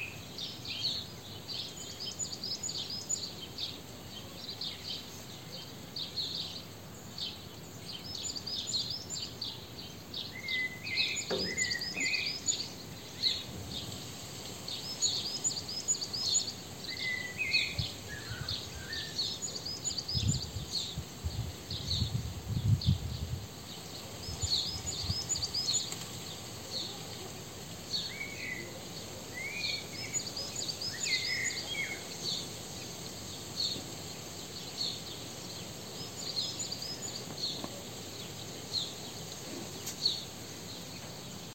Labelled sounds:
Coal Tit (Periparus ater)